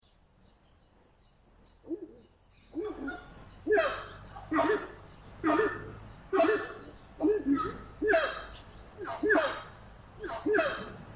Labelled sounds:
Horned Screamer (Anhima cornuta)
- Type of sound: song
- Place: Centro Agroforestal Guayuyaco, Piamonte, Cauca, Colombia
- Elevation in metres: 300
- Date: 2021-02-24 09:00